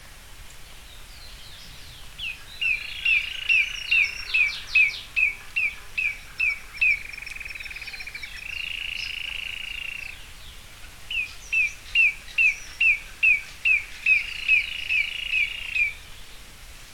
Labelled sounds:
Narrow-billed Antwren (Formicivora iheringi)
- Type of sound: song
- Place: Boa Nova dry area, Bahia, Brazil
- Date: 2004-02-04 07:00
- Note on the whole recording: ID certainty 100%. (Archiv. tape 306 side B track 29 seq. A)